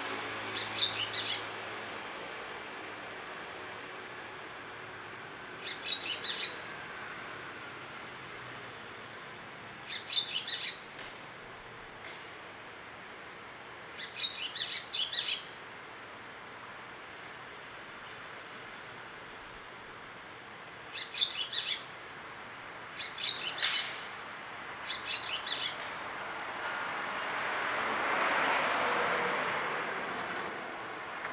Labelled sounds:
Barn Swallow (Hirundo rustica)
- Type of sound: dawn song